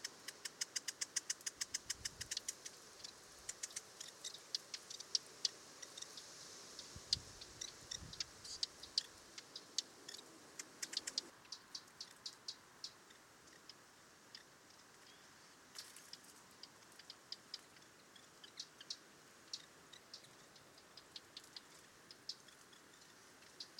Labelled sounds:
Eastern Subalpine Warbler (Curruca cantillans)